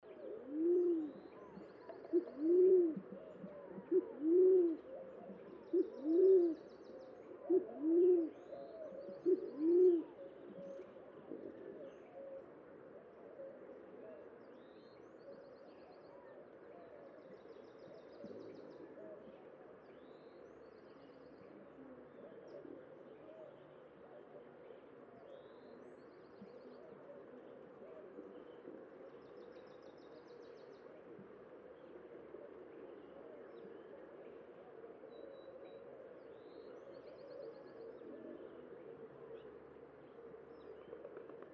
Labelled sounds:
Band-tailed Pigeon (Patagioenas fasciata)
- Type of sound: song
- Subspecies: fasciata
- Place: Portal, Arizona, United States
- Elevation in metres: 1400
- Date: 2015-06-01 06:39
- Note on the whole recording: single songs from two different birds